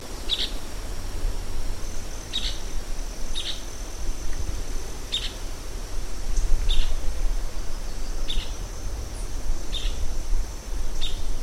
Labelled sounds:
White-spotted Woodpecker (Veniliornis spilogaster)
- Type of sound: call
- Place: Estação Ecológica Mata Preta, Abelardo Luz, Santa Catarina, Brazil
- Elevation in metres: 950
- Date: 2015-03-08 09:00